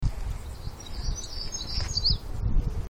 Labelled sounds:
Hermit Warbler (Setophaga occidentalis)
- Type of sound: song
- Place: Mount Douglas, Victoria, British Columbia, Canada
- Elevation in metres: 220
- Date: 2017-05-16 19:00